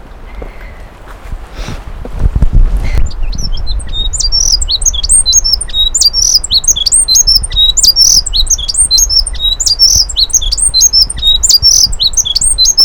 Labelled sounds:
Timberline Wren (Thryorchilus browni)
- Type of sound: song